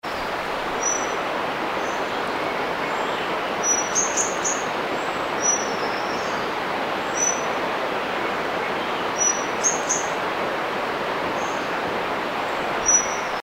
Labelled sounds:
Slaty-backed Forktail (Enicurus schistaceus)
- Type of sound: song
- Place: Tingtibi, Zhemgang, Bhutan
- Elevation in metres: 550
- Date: 2012-11-12 12:30